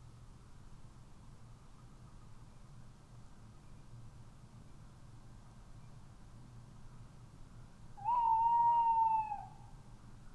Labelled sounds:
Tawny Owl (Strix aluco)
- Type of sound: call